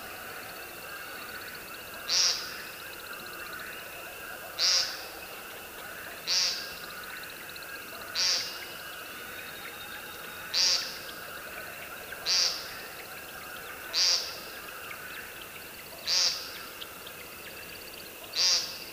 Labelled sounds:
American Woodcock (Scolopax minor)